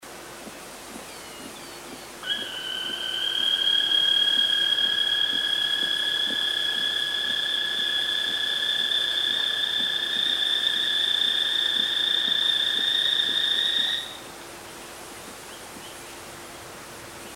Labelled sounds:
Spillmann's Tapaculo (Scytalopus spillmanni)
- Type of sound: song
- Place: Pichincha: Tandayapa ridge 3 km SSW Tandayapa, Ecuador
- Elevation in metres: 2250
- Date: 2004-11-25 13:10
- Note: Humid montane forest